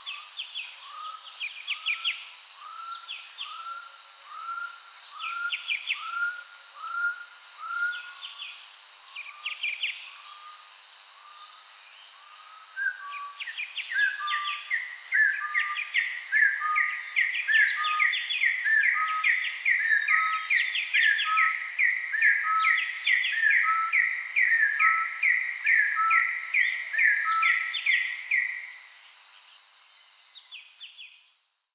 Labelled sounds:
Malayan Partridge (Arborophila campbelli)
- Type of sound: song